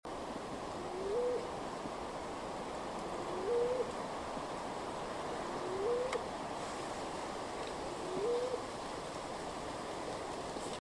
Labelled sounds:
Malagasy Turtle Dove (Nesoenas picturatus)
- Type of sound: call
- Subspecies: picturatus
- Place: Berenty Private Reserve, spiny forest, Madagascar
- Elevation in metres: 120
- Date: 2014-11-16 16:00
- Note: Calling in forest